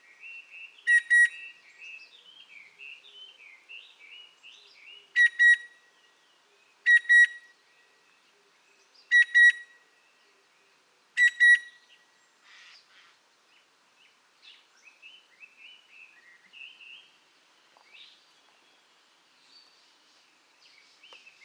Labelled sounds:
Chestnut-winged Cuckoo (Clamator coromandus)